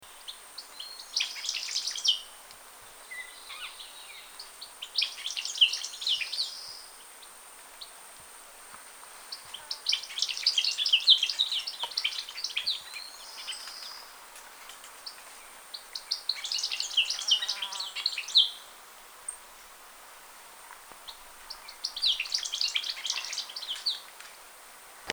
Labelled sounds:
Elegant Euphonia (Chlorophonia elegantissima)
- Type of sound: song
- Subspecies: elegantissima
- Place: Oaxaca, Teotitlan de Valle, Mexico
- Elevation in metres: 1800
- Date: 2015-03-29 12:46
- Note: [Thanks to Andrew Spencer for the ID]